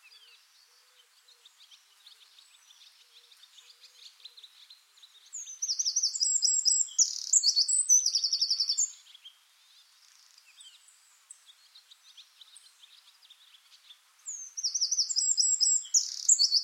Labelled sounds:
Eurasian Wren (Troglodytes troglodytes)
- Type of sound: song